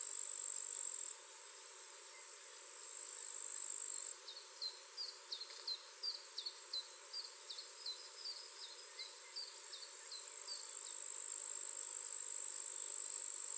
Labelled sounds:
Common Chiffchaff (Phylloscopus collybita)
- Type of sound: song